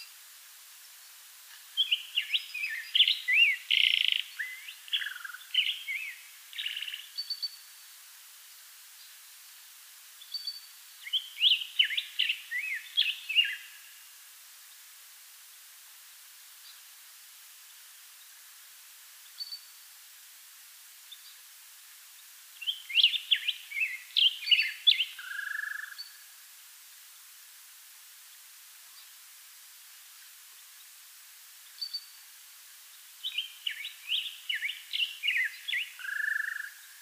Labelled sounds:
Black-headed Grosbeak (Pheucticus melanocephalus)
- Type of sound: song